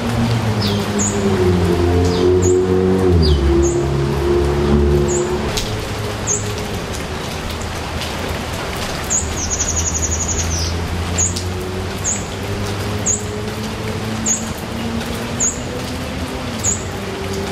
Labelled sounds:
Scarlet-backed Flowerpecker (Dicaeum cruentatum)
- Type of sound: song